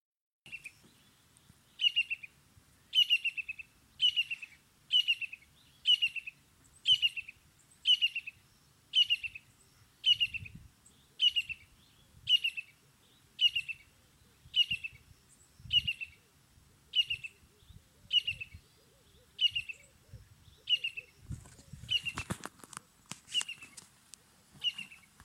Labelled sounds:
Brown-hooded Kingfisher (Halcyon albiventris)
- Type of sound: call
- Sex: female
- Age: adult
- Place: Kouga (near Jeffreys Bay), Western District, Eastern Cape, South Africa
- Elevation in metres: 100
- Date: 2020-03-06 18:00
- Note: The recording was not modified The bird was perched on a dry tree trunk next to my house. It was in adult plumage, and brown back indicates female